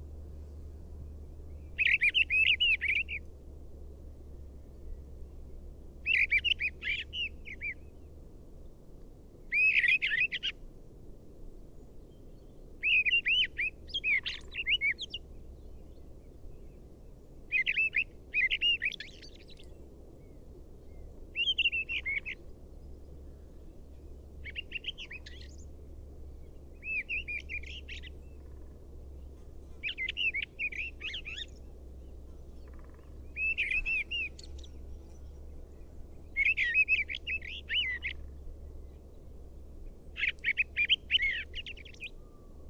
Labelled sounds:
Mistle Thrush (Turdus viscivorus)
- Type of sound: song